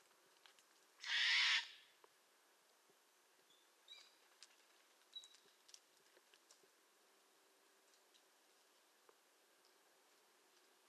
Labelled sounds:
Steller's Jay (Cyanocitta stelleri)
- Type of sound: call